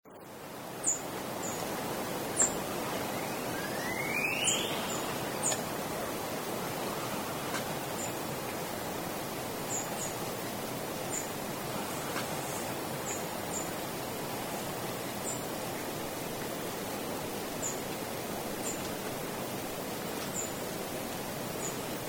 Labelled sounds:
Highland Guan (Penelopina nigra)
- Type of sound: song
- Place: Paraiso Azul, Guatemala
- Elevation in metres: 1700
- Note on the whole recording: Pine-oak forest. Note at 25s the typical double-clack, followed by wing sounds during glide